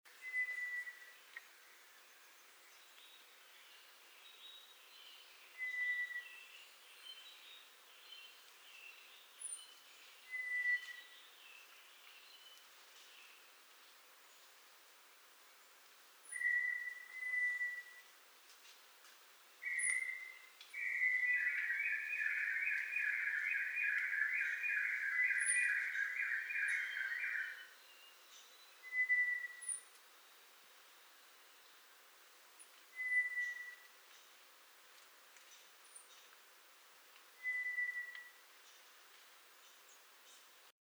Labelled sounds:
Blue-crowned Chlorophonia (Chlorophonia occipitalis)
- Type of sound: call
- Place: Campamento El Triunfo, Chiapas, Mexico
- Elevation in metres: 2000
- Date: 2015-03-25 09:41
- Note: calls of presumed Blue-crowned Chlorophonia, overlapping juast after 0:16 with the introductory note of Singing Quail (very similar, but in different strata) then song of the quail